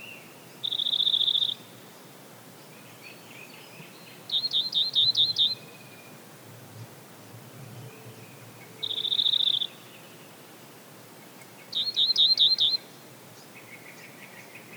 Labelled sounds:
Rock Wren (Salpinctes obsoletus)
- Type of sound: song